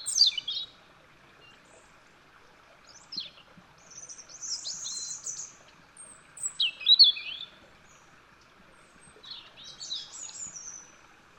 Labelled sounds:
European Robin (Erithacus rubecula)
- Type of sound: song